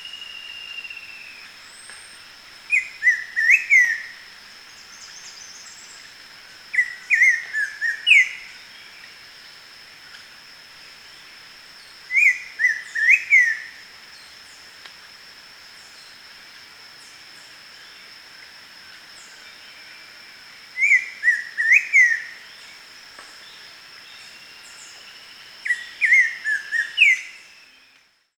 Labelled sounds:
Black-throated Grosbeak (Saltator fuliginosus)
- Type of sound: song